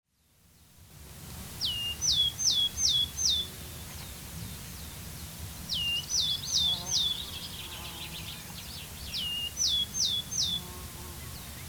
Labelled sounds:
Willow Tit (Poecile montanus)
- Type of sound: song
- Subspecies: rhenanus
- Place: Tinglev Mose, Denmark
- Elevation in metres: 20
- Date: 2012-05-03 12:00
- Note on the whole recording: Singing in willows, also seen feeding in spruce